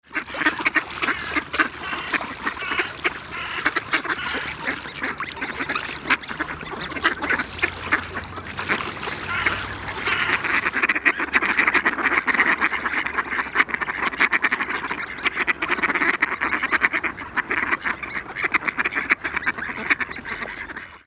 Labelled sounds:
Mallard (Anas platyrhynchos)
- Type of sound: begging call
- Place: Kurortnyy (near Roshchino), Vyborgsky District, Leningradskaya oblast', Russian Federation
- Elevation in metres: 40
- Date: 2021-10-13 14:00